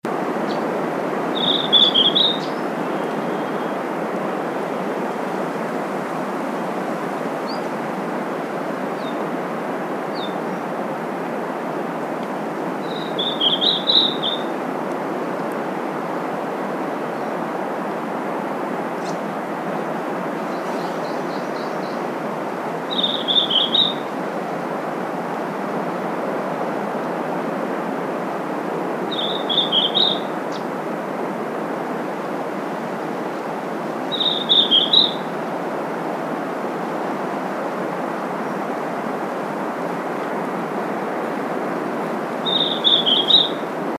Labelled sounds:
Himalayan Bluetail (Tarsiger rufilatus)
- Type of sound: song
- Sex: female
- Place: Lama Monastery, nr Wolong, Sichuan, China
- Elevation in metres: 2200
- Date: 2012-05-31 13:00
- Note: Bird in female plumage singing low in dense scrub